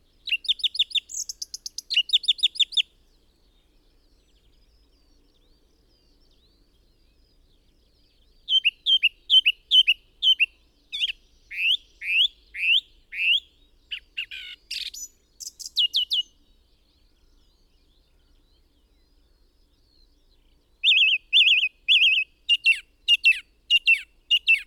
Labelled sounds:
Song Thrush (Turdus philomelos)
- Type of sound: song